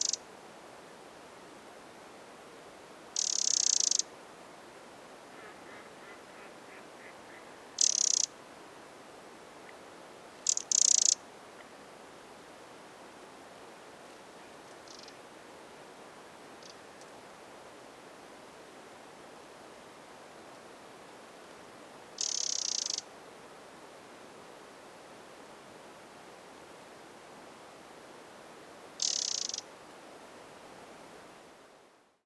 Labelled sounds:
Eurasian Wren (Troglodytes troglodytes)
- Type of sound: alarm call